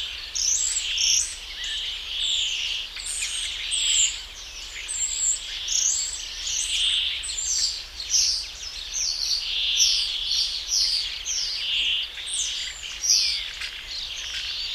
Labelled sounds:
Brambling (Fringilla montifringilla)
- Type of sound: song